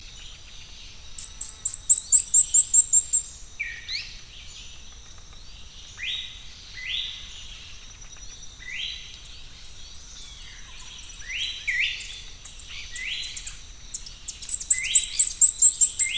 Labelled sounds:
Golden-spangled Piculet (Picumnus exilis)
- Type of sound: song
- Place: Crasto forest, Sergipe, Brazil
- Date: 2004-02-03 08:00
- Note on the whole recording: ID certainty 100%. (Archiv. tape 306 side A track 18 seq. A)